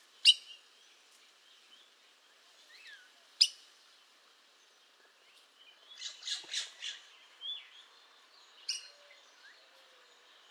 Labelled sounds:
Woodhouse's Scrub Jay (Aphelocoma woodhouseii)
- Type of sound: call